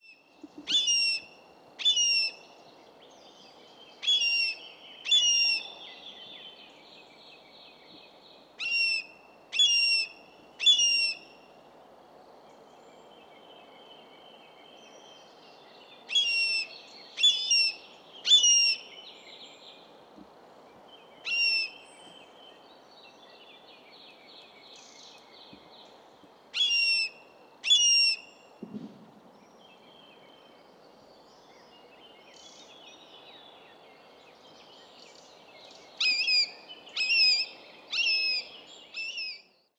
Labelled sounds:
Common Buzzard (Buteo buteo)
- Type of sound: call
- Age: juvenile
- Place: Enseada de Espiñeiro, Arousa, Pontevedra, Galicia, Spain
- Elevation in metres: 0
- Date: 2023-07-25 10:00
- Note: Juvenil perched on a pine